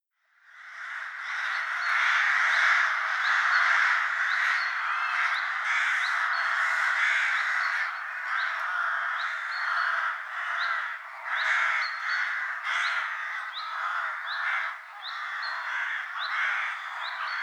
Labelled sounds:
Rook (Corvus frugilegus)
- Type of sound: call
- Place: Cuxhaven, Niedersachsen, Germany
- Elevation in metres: 0
- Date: 2017-04-29 13:14